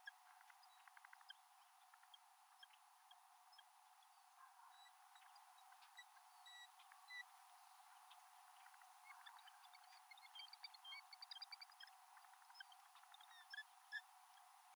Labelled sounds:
Killdeer (Charadrius vociferus)
- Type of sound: call